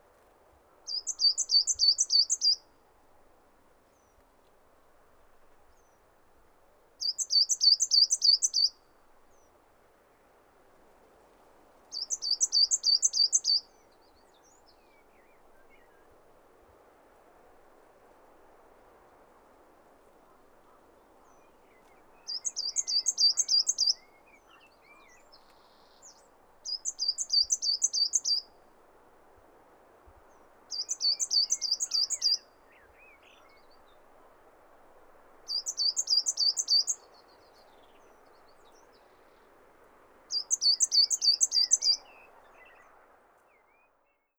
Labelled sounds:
Coal Tit (Periparus ater)
- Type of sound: song